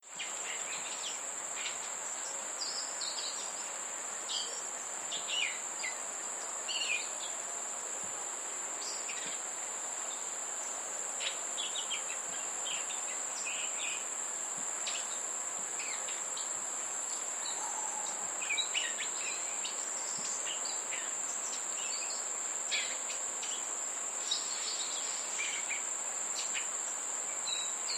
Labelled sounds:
Asian Brown Flycatcher (Muscicapa dauurica)
- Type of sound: song
- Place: Central Catchment Nature Reserve, Singapore
- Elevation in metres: 60
- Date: 2019-03-23 13:00